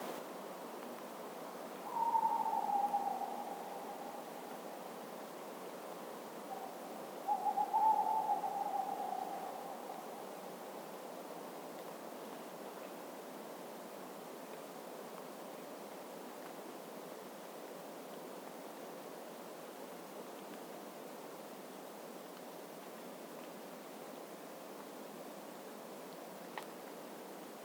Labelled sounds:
Tawny Owl (Strix aluco)
- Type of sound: song
- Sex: male
- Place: Fischach (near Augsburg), Schwaben, Bayern, Germany
- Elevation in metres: 500
- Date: 2016-06-13 04:00
- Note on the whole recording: -(duett).male- > in beech wood -- sound was trapped .(hab.AA) ...vielen dank an 'katha u. max', die meinen recorder vorort brachten! >> the Tawny Owl is near from: 3:29